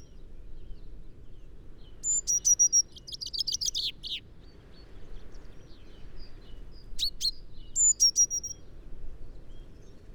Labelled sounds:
Eurasian Blue Tit (Cyanistes caeruleus)
- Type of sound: call